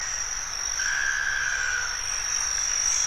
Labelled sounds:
Northern Bentbill (Oncostoma cinereigulare)
- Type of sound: call
- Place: Vega del Sol area, Oaxaca, Mexico
- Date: 2003-04-17 08:00
- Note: ID certainty 100%. (Archiv. tape 169 side A track 1 seq. A)